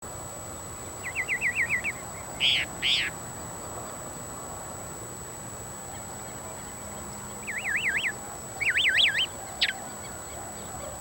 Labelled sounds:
Chalk-browed Mockingbird (Mimus saturninus)
- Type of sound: song
- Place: Dunas, área de proteção ambiental, Las Acácias - Pelotas, Rio Grande do Sul, Brazil
- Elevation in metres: 0
- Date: 2008-07-13 08:05